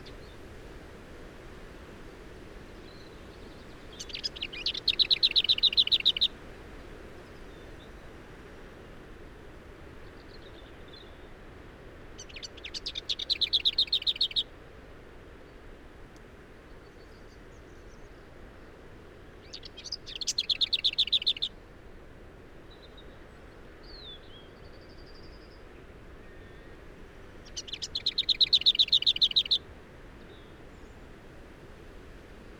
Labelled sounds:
Lesser Whitethroat (Curruca curruca)
- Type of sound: song